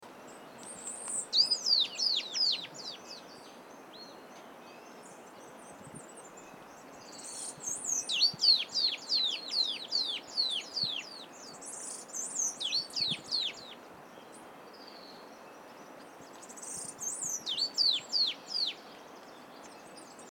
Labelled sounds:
Slaty Brushfinch (Atlapetes schistaceus)
- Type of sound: song
- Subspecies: taczanowskii
- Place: Puente Carrizales area, Satipo Road, Junin, Peru
- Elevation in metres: 3400
- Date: 2013-10-06 06:29
- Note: Second last day... Highpass 250Hz, volume up